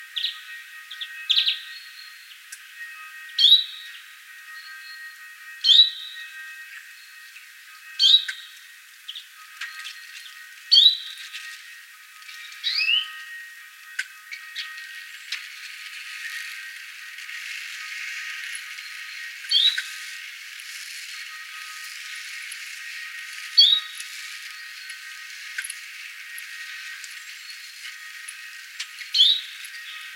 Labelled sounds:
European Greenfinch (Chloris chloris)
- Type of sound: call
- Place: Augsburg, Vogelmauer 13, Germany
- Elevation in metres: 480
- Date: 2016-01-16 08:00
- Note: -- in city-habitat; on my balcony...to neighbors-gardens -- sound was trapped